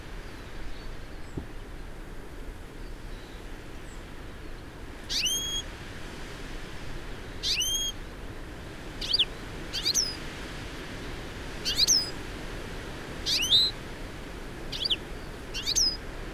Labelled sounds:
European Goldfinch (Carduelis carduelis)
- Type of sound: call
- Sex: male
- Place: Ryedale District (near Helperthorpe), North Yorkshire, England, United Kingdom
- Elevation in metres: 80
- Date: 2011-05-14 07:37
- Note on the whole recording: Goldfinch call ... not filtered ... parabolic